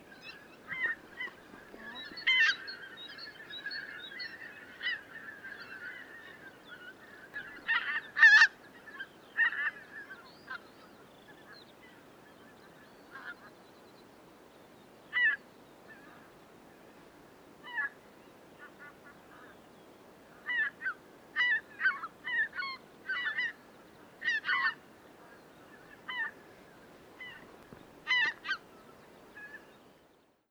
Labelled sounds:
Greater White-fronted Goose (Anser albifrons)